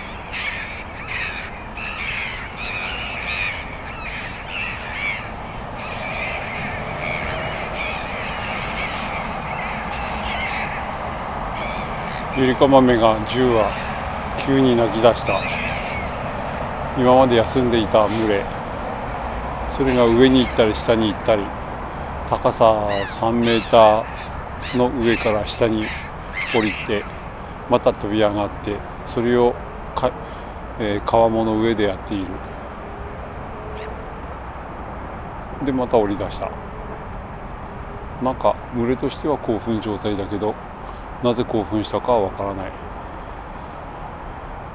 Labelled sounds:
Black-headed Gull (Chroicocephalus ridibundus)
- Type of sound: flight call